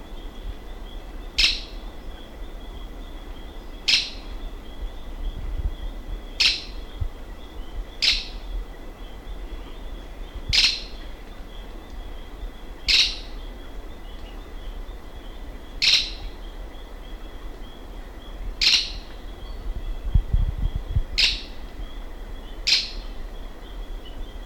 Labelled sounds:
Streak-capped Treehunter (Thripadectes virgaticeps)